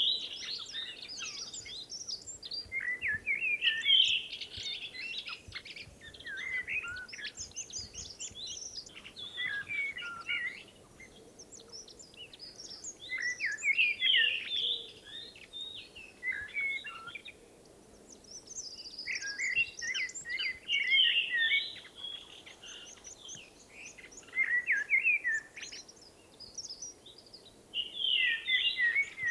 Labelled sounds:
Mistle Thrush (Turdus viscivorus)
- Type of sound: song